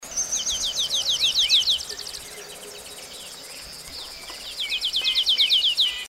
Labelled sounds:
Rand's Warbler (Randia pseudozosterops)
- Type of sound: song
- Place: Andasibe, Perinet, Toamasina, Madagascar
- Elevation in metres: 950
- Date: 2013-12-20 10:00